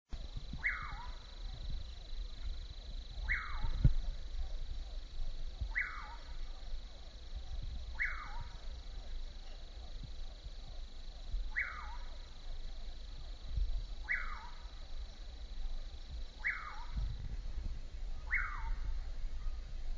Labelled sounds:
Pauraque (Nyctidromus albicollis)
- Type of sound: song
- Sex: female, male
- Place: Monte San Pedro Mi, Itapúa Department, Paraguay
- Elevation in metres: 220
- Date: 2001-10-05 19:30
- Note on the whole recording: Calls of one bird in open pasture at the edge of Monte San Pedro Mi